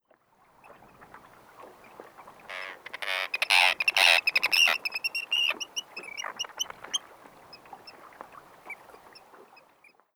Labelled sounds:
Arctic Tern (Sterna paradisaea)
- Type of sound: call
- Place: Rumpo, Vormsi Parish, Lääne maakond, Estonia
- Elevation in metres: 0
- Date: 2021-05-23 09:00